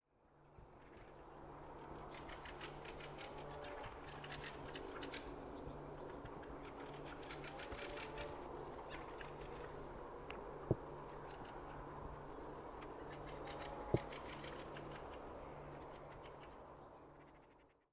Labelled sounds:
Fieldfare (Turdus pilaris)
- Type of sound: call, flight call
- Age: adult
- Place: Corbally Bay, Lough Neagh, United Kingdom
- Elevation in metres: 10
- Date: 2021-12-21 09:00
- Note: Flock of 50+ birds in orchard, individuals flying down into apple trees and / or back up into tall fringing poplars on cold, grey morning. Same birds as featured in XC695315